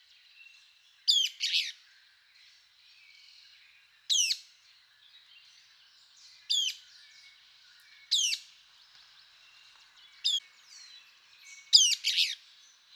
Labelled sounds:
Social Flycatcher (Myiozetetes similis)
- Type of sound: dawn song